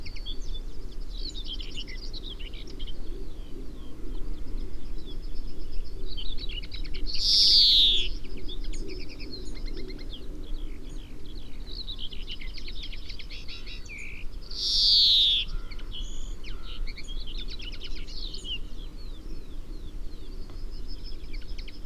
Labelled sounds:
European Greenfinch (Chloris chloris)
- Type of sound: call
- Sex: male
- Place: Ryedale District (near Helperthorpe), North Yorkshire, England, United Kingdom
- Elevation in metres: 80
- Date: 2008-06-01 05:26
- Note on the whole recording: Greenfinch call ... unfiltered ... parabolic reflector ... telly tubby windmill in the background